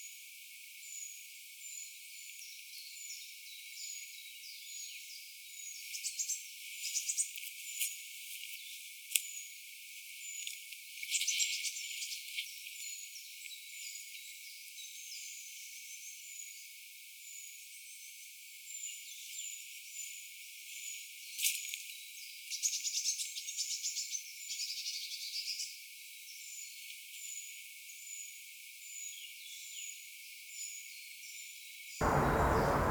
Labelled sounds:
Eurasian Treecreeper (Certhia familiaris)
- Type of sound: call